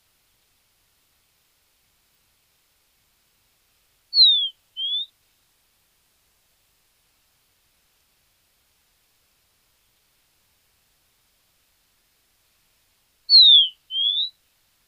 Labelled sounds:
Chocolate-vented Tyrant (Neoxolmis rufiventris)